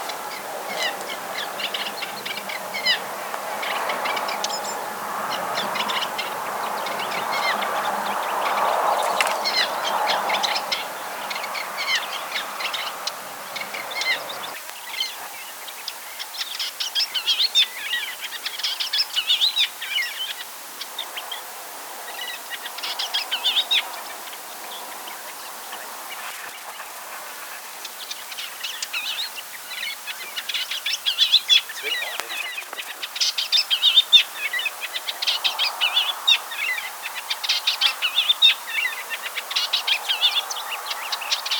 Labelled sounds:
Eastern Olivaceous Warbler (Iduna pallida)
- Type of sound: song